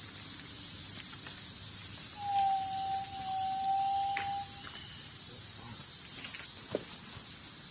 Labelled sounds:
Slaty-breasted Tinamou (Crypturellus boucardi)
- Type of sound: song
- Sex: male
- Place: Estación Biológica La Selva, Sarapiqui, Heredia, Costa Rica
- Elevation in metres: 70
- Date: 2019-03-15 11:00
- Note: Seen singing!